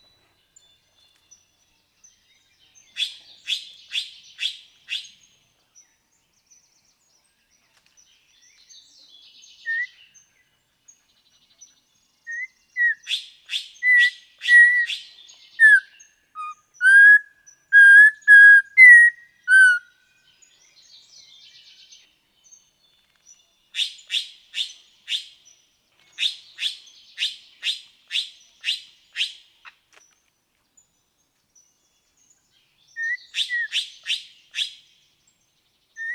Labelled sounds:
Audubon's Oriole (Icterus graduacauda)
- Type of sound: song